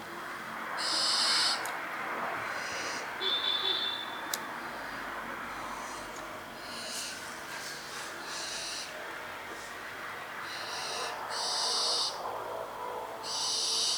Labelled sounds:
Western Barn Owl (Tyto alba)